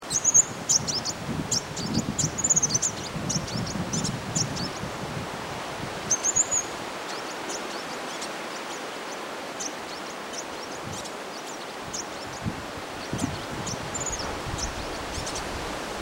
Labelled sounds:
Black-throated Sunbird (Aethopyga saturata)
- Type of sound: song
- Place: Selangor; Fraser's Hill, Malaysia
- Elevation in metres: 1313
- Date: 2009-09-25
- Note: Previously published on AVoCet as AV10503. Certainty: 100%. ID determined by: definitely calling: seen at close quarters. GPS: Google Earth. Habitat: Hotel Garden adjacent to forest